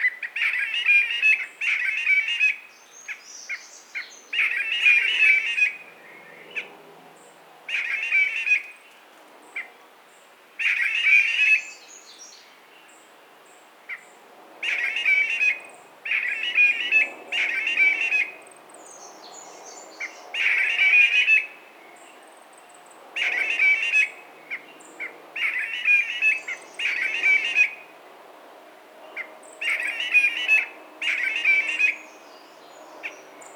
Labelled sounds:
Reunion Bulbul (Hypsipetes borbonicus)